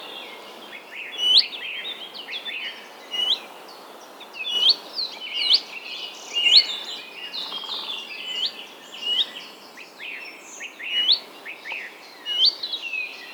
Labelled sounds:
Willow Warbler (Phylloscopus trochilus)
- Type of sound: call